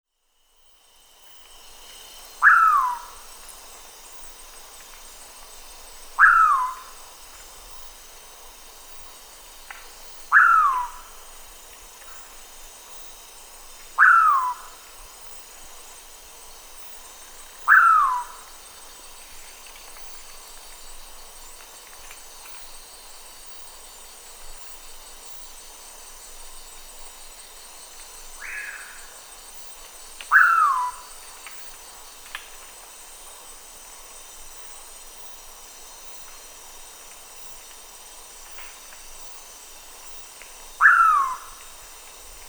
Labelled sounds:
Ocellated Poorwill (Nyctiphrynus ocellatus)
- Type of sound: canto
- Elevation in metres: 90
- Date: 2018-07-04 19:25